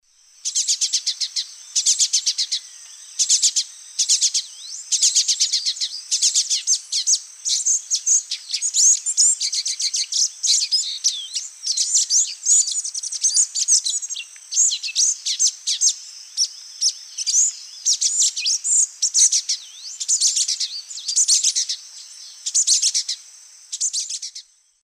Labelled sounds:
Ochre-breasted Tanager (Chlorothraupis stolzmanni)
- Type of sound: song
- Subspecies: dugandi
- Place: Esmeraldas: El Placer, Ecuador
- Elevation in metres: 650